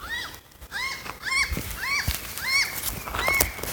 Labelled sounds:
Cuban Crow (Corvus nasicus)
- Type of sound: call
- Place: Jimaguayú, Camagüey, Cuba
- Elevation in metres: 130
- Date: 2017-03-29 09:24